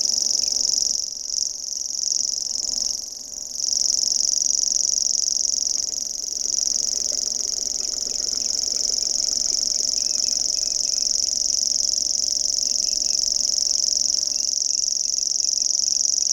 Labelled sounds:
Common Grasshopper Warbler (Locustella naevia)
- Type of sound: song